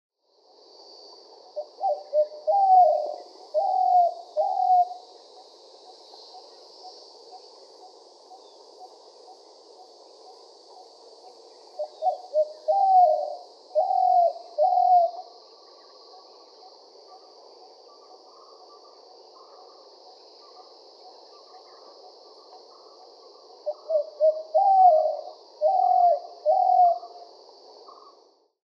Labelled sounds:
Spotted Dove (Spilopelia chinensis)
- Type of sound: song
- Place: Mysore-Ooty Rooad, The Nilgiris County, Tamil Nadu, India
- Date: 2017-04-18 11:00